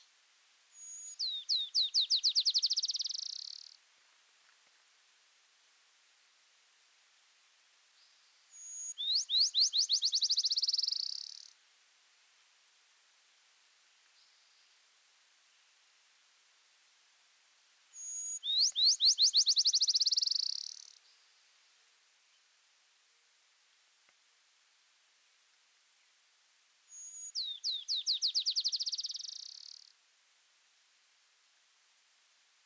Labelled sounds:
Black-chinned Sparrow (Spizella atrogularis)
- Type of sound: song